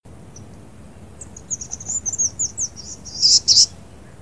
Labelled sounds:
Southern Double-collared Sunbird (Cinnyris chalybeus)
- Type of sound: call
- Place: DeMorgenzon Wine Farm, Stellenbosch, Cape Winelands, Western Cape, South Africa
- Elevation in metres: 300
- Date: 2016-02-27 08:00
- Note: This call was recorded in the natural vegetation patch on a Stellenbosch Wine farm